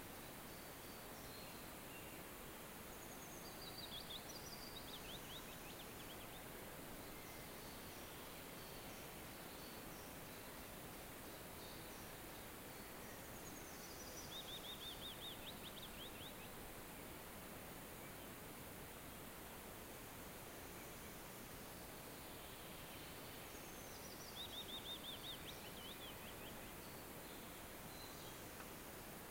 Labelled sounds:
Willow Warbler (Phylloscopus trochilus)
- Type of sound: song
- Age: adult
- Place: Dubrava, Brescki rajon, Brest Region, Belarus
- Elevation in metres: 160
- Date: 2021-06-26 06:37